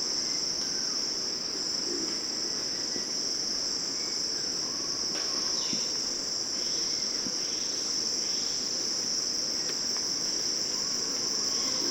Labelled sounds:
Ivory-breasted Pitta (Pitta maxima)
- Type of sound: song